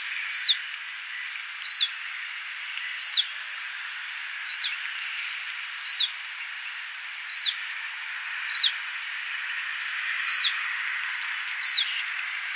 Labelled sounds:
Common Chiffchaff (Phylloscopus collybita)
- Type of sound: call
- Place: Holland Park, Eilat, HaArava Region, South District, Israel
- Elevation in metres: 50
- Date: 2019-02-20 06:00